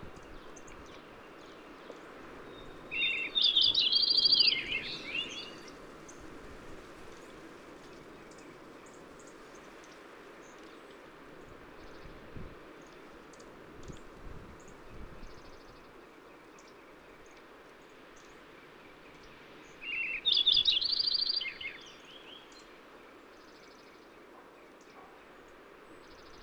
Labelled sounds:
Lincoln's Sparrow (Melospiza lincolnii)
- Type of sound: song